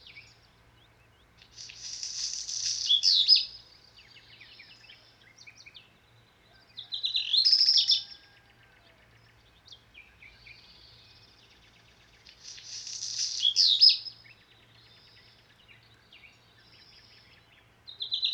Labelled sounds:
Black Redstart (Phoenicurus ochruros)
- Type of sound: song